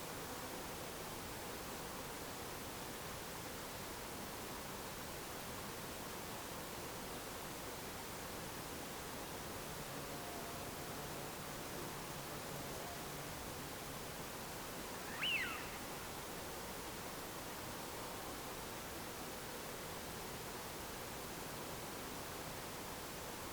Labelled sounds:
Eurasian Wigeon (Mareca penelope)
- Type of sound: song